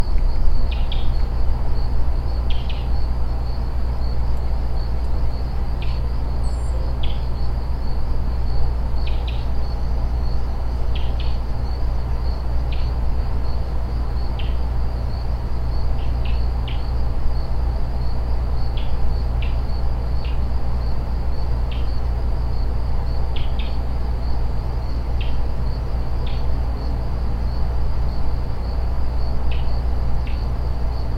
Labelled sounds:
Hermit Thrush (Catharus guttatus)
- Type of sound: call
- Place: East Loma Alta Drive, Altadena, Los Angeles County, California, United States
- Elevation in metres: 460
- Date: 2011-11-05 17:10
- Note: "Chuck" calls by a hermit thrush. A fan in a nearby house is also audible. Equipment: Sony PCM-M10 reocrder and a Sennheiser MKE-400 microphone. Edits: trimmed and normalized to -3 dB